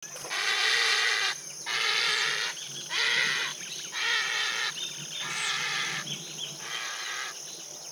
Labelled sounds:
Little Blue Heron (Egretta caerulea)
- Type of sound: alarm call
- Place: Aracruz, Espírito Santo, Brazil
- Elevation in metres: 0
- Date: 2021-04-09 06:30